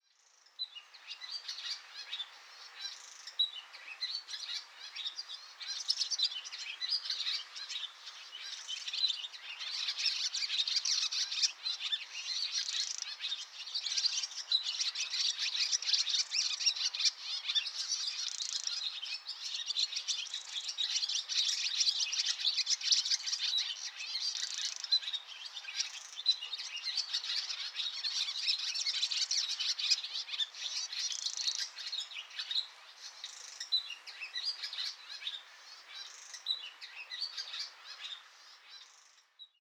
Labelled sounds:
Barn Swallow (Hirundo rustica)
- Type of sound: song
- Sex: male
- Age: adult
- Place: Arrondissement de Rennes (near Paimpont), Ille-et-Vilaine, Bretagne, France
- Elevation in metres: 170
- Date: 2023-04-15 12:15
- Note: We can hear the falls of the lake